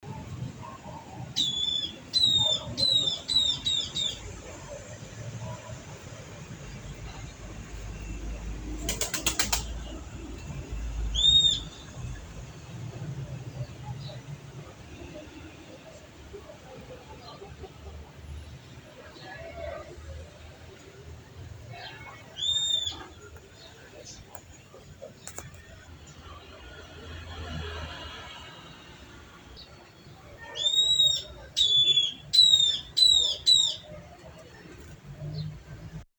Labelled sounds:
Southern Beardless Tyrannulet (Camptostoma obsoletum)
- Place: Los Esteros (near Manta), Manta, Manabí, Ecuador
- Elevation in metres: 20
- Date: 2022-07-12 08:45